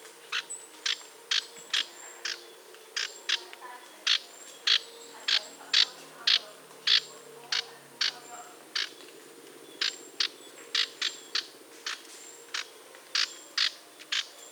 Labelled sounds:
Sunda Bush Warbler (Horornis vulcanius)
- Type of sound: call
- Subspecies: vulcanius
- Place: Sakura Hills, Mount Lawu, Jawa Tengah, Indonesia
- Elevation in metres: 1950
- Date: 2022-07-14 09:00
- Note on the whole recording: Normalised, 12dB HP filt at 800Hz